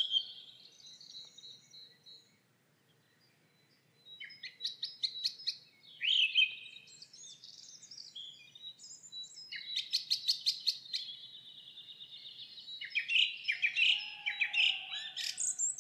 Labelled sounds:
Song Thrush (Turdus philomelos)
- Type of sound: song